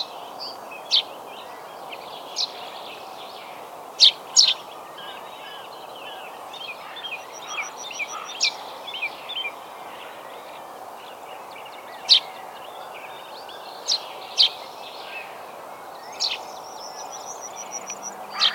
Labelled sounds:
Eurasian Tree Sparrow (Passer montanus)
- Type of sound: song